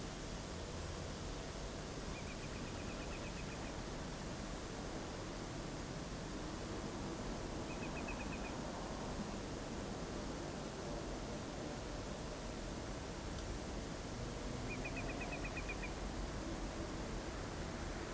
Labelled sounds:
Eurasian Whimbrel (Numenius phaeopus)
- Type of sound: nocturnal flight call
- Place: Moeskroen, Henegouwen, Waals Gewest, Belgium
- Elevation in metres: 40
- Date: 2020-07-21 02:15